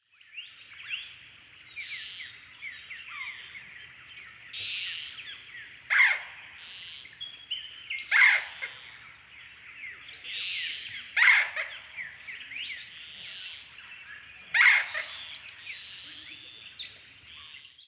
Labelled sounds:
Australian Owlet-nightjar (Aegotheles cristatus)
- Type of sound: song
- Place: Gilgai Wetland, Pilliga, New South Wales, Australia
- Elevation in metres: 220
- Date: 2020-06-27 07:30